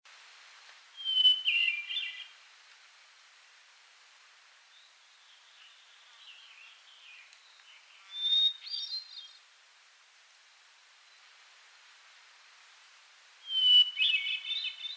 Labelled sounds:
Hermit Thrush (Catharus guttatus)
- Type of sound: song
- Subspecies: sequoiensis
- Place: Observatorio area, Sierra San Pedro Martir, Baja California, Mexico
- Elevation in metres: 2600
- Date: 2001-06-15 13:25
- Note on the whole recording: individual No 2, 1st recording of it